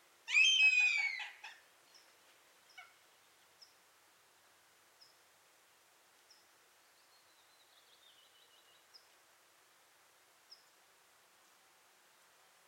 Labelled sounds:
Northern Goshawk (Accipiter gentilis)
- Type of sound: call